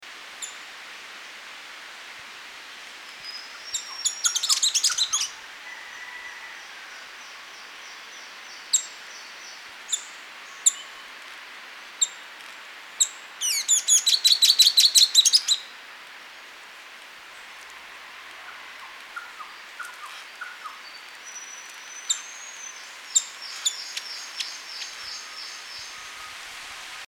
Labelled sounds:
Strong-billed Honeyeater (Melithreptus validirostris)
- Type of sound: song
- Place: Dynnyrne, Hobart City Council, Tasmania, Australia
- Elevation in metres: 190
- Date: 2015-11-01 17:09